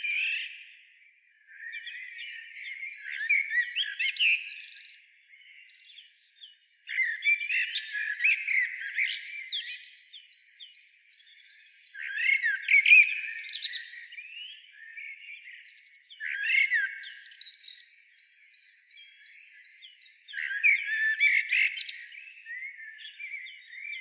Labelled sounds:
Common Blackbird (Turdus merula)
- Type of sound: song